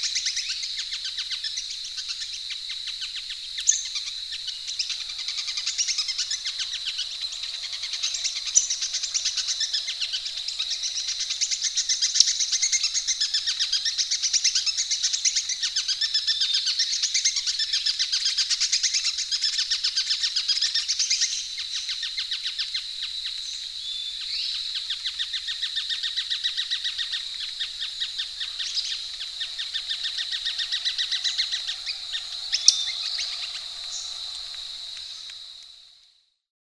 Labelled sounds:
Rufous-fronted Thornbird (Phacellodomus rufifrons)
- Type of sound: call